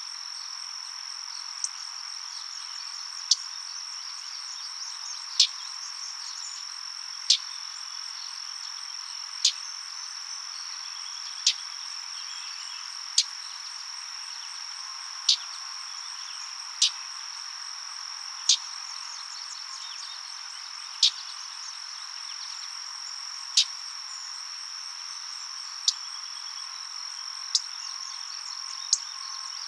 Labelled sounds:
Common Yellowthroat (Geothlypis trichas)
- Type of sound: call